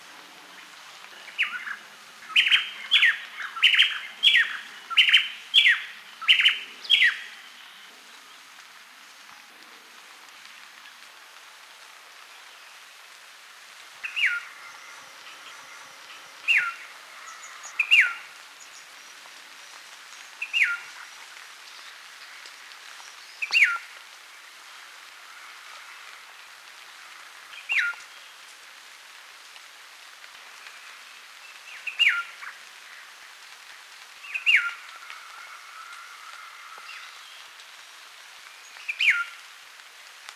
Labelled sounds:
Buff-breasted Wren (Cantorchilus leucotis)
- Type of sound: call, song
- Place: Quebrada Madrigal, Cambao, Cundinamarca, Colombia
- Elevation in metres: 220
- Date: 2022-08-06 06:57
- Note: DCB 853-1g